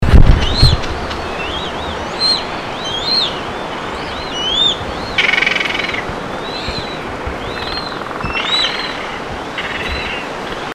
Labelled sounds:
Black Noddy (Anous minutus)
- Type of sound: call, song
- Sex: female, male
- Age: juvenile
- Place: Arquipelago de Fernando de Noronha, Pernambuco, Brazil
- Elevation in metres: 70
- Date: 2013-06-30 09:00